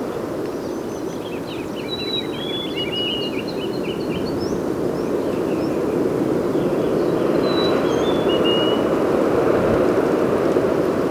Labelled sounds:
Mountain Chickadee (Poecile gambeli)
- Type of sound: song